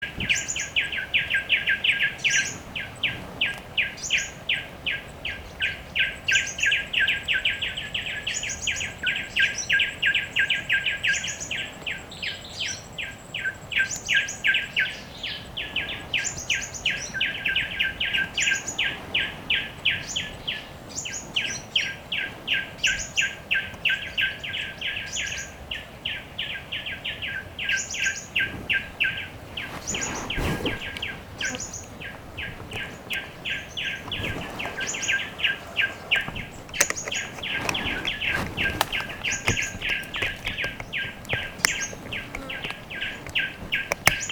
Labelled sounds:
Pin-striped Tit-Babbler (Mixornis gularis)
- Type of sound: song
- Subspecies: versuricola
- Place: Krông Bông, Đắk Lắk, Vietnam
- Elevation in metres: 650
- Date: 2015-12-29 09:00